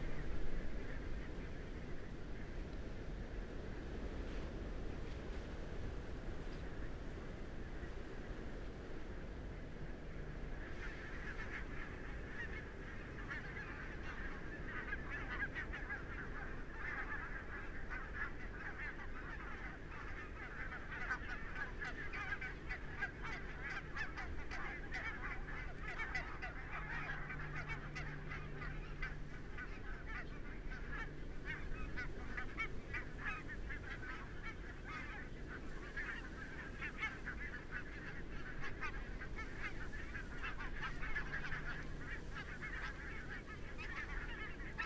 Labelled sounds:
Barnacle Goose (Branta leucopsis)